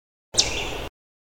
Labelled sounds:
American Redstart (Setophaga ruticilla)
- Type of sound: Call
- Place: United States Michigan, Pinckney SRA, United States
- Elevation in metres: 285
- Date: 2007-06-07